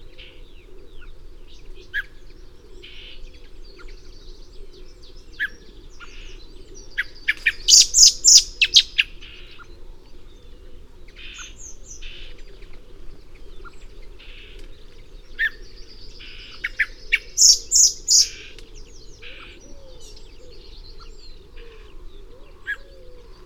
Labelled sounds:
Common Blackbird (Turdus merula)
- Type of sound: call